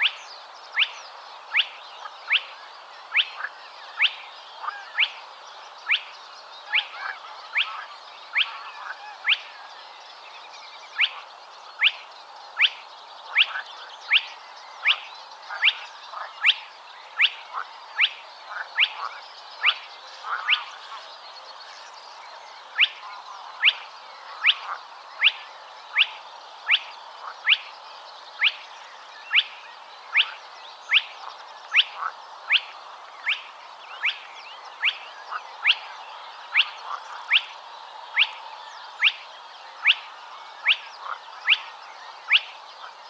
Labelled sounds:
Spotted Crake (Porzana porzana)
- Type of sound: song